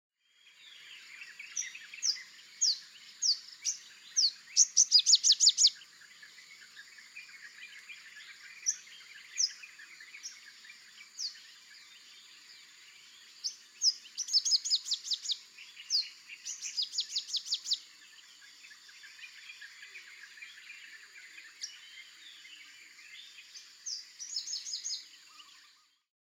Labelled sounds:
Olive-backed Sunbird (Cinnyris jugularis)
- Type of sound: song
- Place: Kuala Selangor, Selangor, Malaysia
- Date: 2014-06-08 08:00